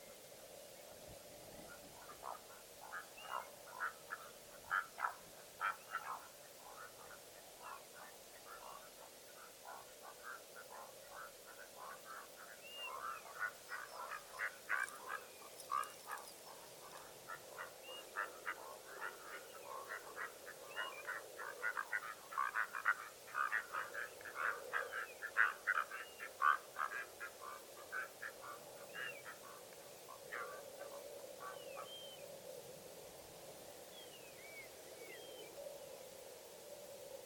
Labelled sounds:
Karoo Korhaan (Eupodotis vigorsii)